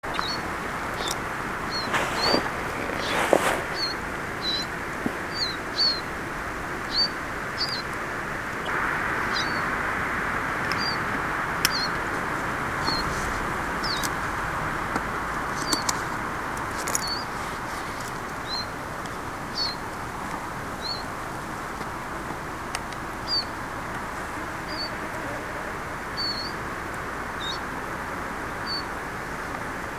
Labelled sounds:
Common Chiffchaff (Phylloscopus collybita)
- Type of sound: call
- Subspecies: tristis
- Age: juvenile
- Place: Khonuu, Momskiy Natsional'nyy Ulus, Sakha Republic, Russian Federation
- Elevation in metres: 200
- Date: 2018-07-19 10:30